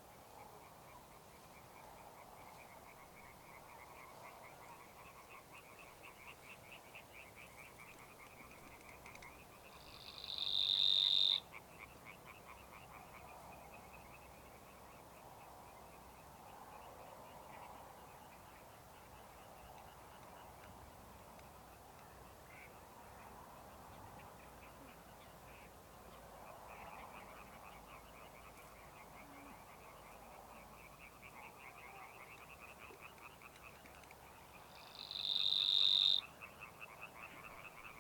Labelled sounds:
Savi's Warbler (Locustella luscinioides)
- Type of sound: song